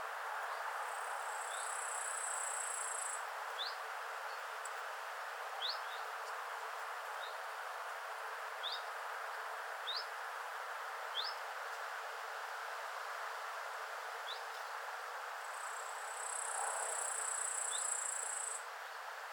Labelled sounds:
Common Chiffchaff (Phylloscopus collybita)
- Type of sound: call